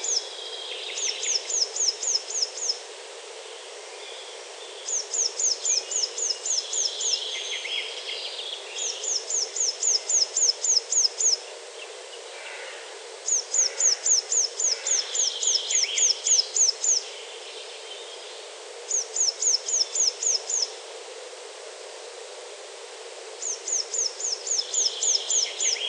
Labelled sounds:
Eurasian Blue Tit (Cyanistes caeruleus)
- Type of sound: song